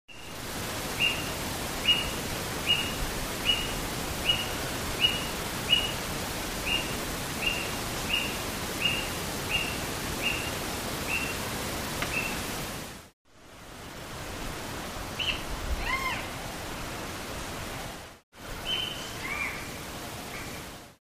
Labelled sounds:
Squirrel Cuckoo (Piaya cayana)
- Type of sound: call, song
- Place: Lamanai Outpost Lodge, Belize
- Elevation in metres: 20
- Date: 2011-03-30